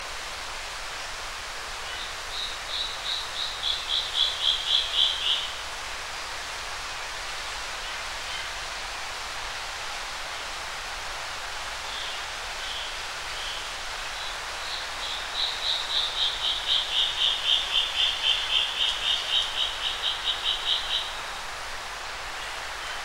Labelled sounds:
Black-billed Scythebill (Campylorhamphus falcularius)
- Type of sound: song
- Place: Itatiaia National Park, Rio de Janeiro, Brazil
- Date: 2004-07-29 17:30
- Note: ID certainty 90%. (Archiv. tape 327 side A track 30 seq. A)